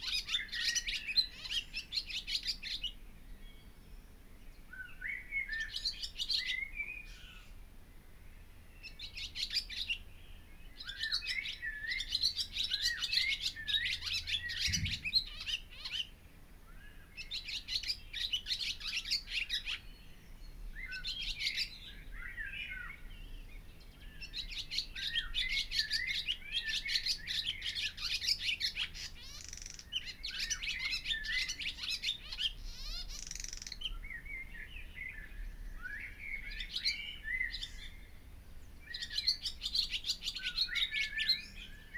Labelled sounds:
Barn Swallow (Hirundo rustica)
- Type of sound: song